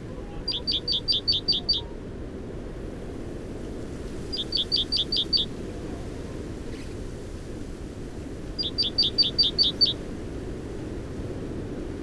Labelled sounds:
Great Tit (Parus major)
- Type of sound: call